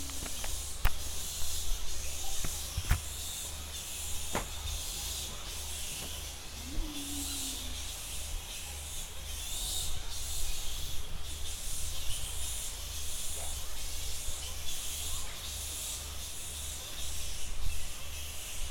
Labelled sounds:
Pied Imperial Pigeon (Ducula bicolor)
- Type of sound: call
- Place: Pulau Perhentian Besar, Malaysia
- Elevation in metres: 5
- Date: 2019-06-01 17:30